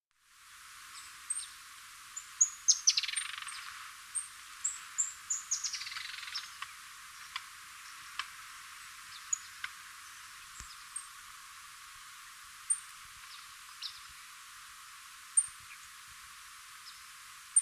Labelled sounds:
Slender-billed Finch (Xenospingus concolor)
- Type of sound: song?
- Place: Pisco, Ica, Peru
- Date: 2008-08-11 12:00
- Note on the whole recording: ID certainty 100%. (Archiv. tape 539 side A track 170 seq. A)